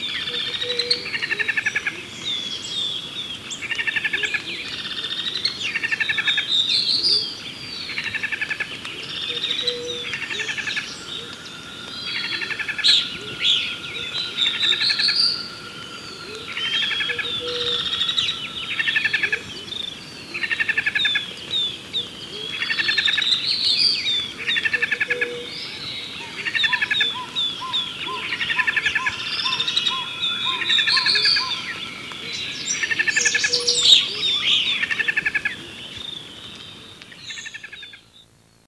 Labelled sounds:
Henna-hooded Foliage-gleaner (Clibanornis erythrocephalus)
- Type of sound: song